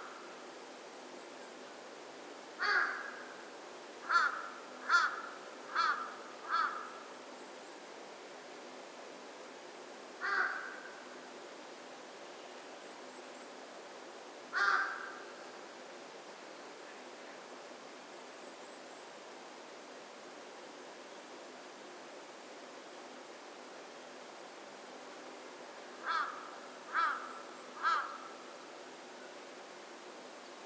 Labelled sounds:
Large-billed Crow (Corvus macrorhynchos)